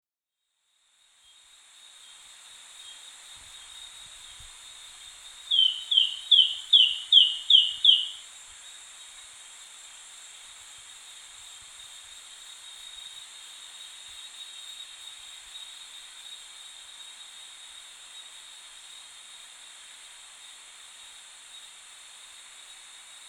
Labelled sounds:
Bare-crowned Antbird (Gymnocichla nudiceps)
- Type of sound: song
- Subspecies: sanctamartae
- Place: RNA El Paujil, Santander, Colombia
- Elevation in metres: 310
- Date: 2011-02-03 09:30